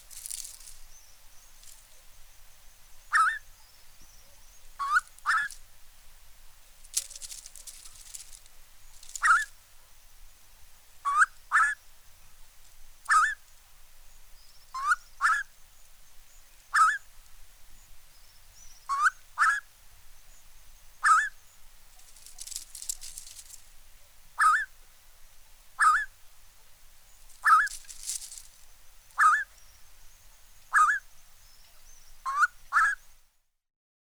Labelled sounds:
Plain-tailed Nighthawk (Nyctiprogne vielliardi)
- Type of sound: song